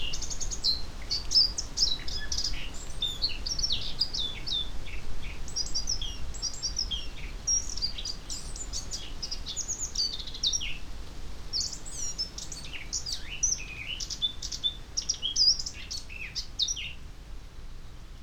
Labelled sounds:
Eurasian Blackcap (Sylvia atricapilla)
- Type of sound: imitation, song
- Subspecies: atricapilla
- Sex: male
- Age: adult
- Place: Ryedale District (near West Heslerton), North Yorkshire, England, United Kingdom
- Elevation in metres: 130
- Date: 2021-06-14 07:30
- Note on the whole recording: Blackcap song ... xlr SASS on tripod to Zoom H5 ... unattended extended recording ... time edited ... background noise ... very windy ... mimicry ... swallow ... song thrush ..?